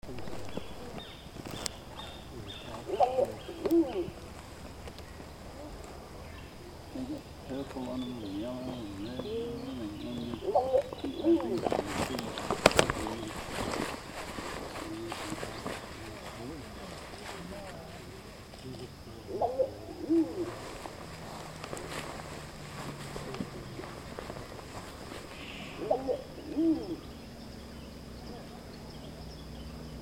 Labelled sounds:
Wompoo Fruit Dove (Ptilinopus magnificus)
- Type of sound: call
- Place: Kuranda, Queensland, Australia
- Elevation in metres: 360
- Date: 2013-09-23 08:00
- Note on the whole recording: Four birds calling in the area, this one was sat close by and was worth taping